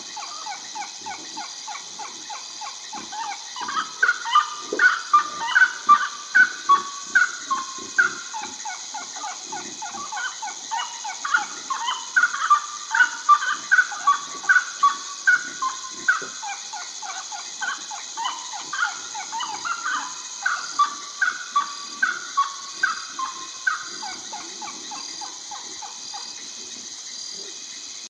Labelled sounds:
Grey-cowled Wood Rail (Aramides cajaneus)